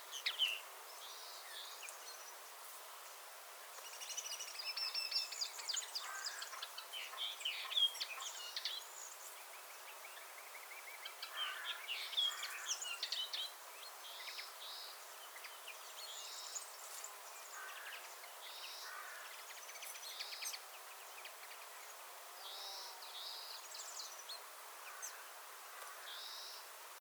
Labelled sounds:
Common Linnet (Linaria cannabina)
- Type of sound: song